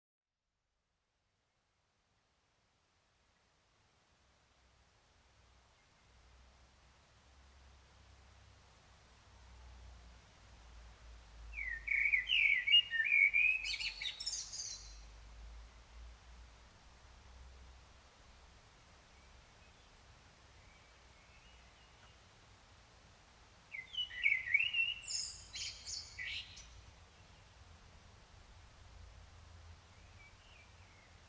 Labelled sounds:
Common Blackbird (Turdus merula)
- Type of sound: song
- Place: Córdoba, Córdoba, Andalucía, Spain
- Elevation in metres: 110
- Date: 2019-05-01 06:48